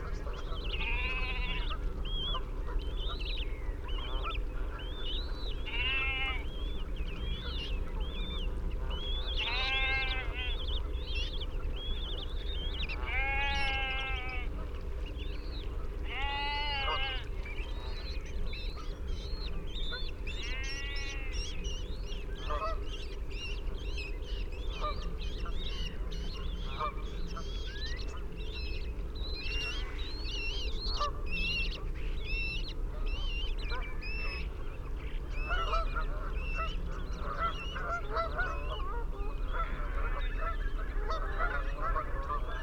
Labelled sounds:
Canada Goose (Branta canadensis)
- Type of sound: call